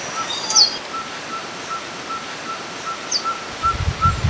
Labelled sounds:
Blue-tufted Starthroat (Heliomaster furcifer)
- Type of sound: alarm call
- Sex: female
- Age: adult
- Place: Santa Rita do Novo Destino, Goiás, Chácara Jayrson, Brazil
- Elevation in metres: 500
- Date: 2020-07-12 7:31